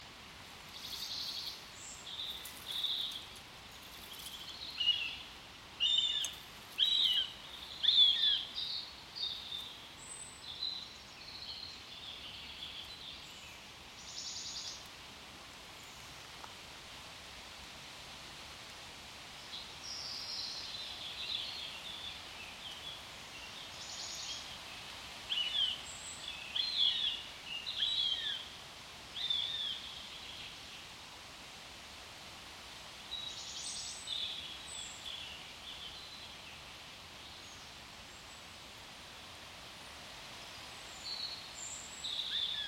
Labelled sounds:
Northern Goshawk (Accipiter gentilis)
- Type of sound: begging call
- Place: Poitiers, Vienne, Nouvelle-Aquitaine, France
- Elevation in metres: 110
- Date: 2018-06-25 09:30